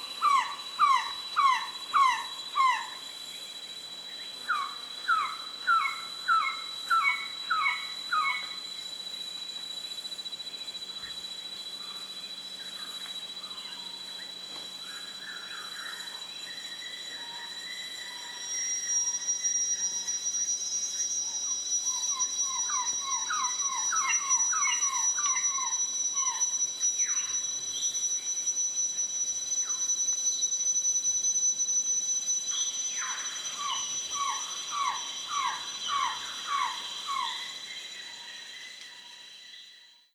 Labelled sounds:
Red-naped Trogon (Harpactes kasumba)
- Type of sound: song